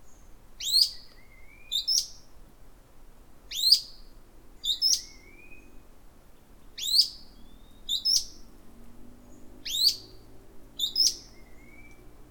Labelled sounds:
Grey-bellied Spinetail (Synallaxis cinerascens)
- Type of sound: song